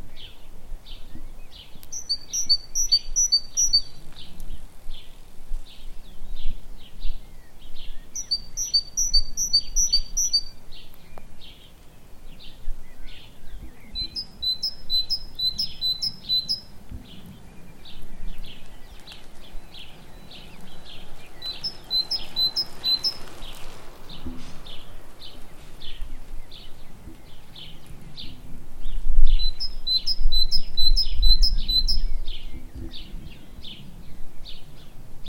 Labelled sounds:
Great Tit (Parus major)
- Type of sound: song